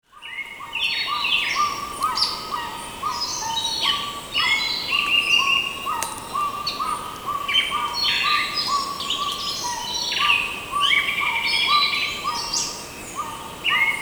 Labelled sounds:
Crested Guan (Penelope purpurascens)
- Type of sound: call
- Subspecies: purpurascens
- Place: Cusuco National Park, Honduras
- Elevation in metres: 1614
- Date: 2015-07-29 05:15
- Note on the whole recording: Incessant calling throughout. Background examples- Tawny-throated Leaftosser (0:01), Black Thrush (0:04), N.Tufted Flycatcher (0:08), Black-headed Nightingale Thrush (0:11), Spotted Woodcreeper (0:12), Chestnut-capped Brushfinch from c.(0:13), Common Bush Tanager (0:49), Yellowish Flycatcher (distantly-0:50)